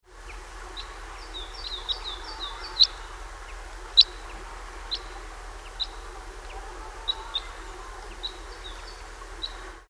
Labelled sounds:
Red Crossbill (Loxia curvirostra)
- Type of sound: flight call
- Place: Norrtälje Municipality, Stockholm County, Sweden
- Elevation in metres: 0
- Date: 2022-03-20 10:43